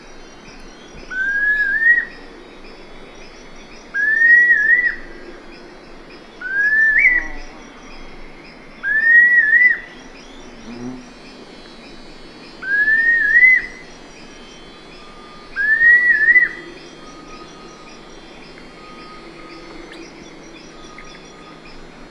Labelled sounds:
Rufous-tailed Flatbill (Ramphotrigon ruficauda)
- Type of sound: canto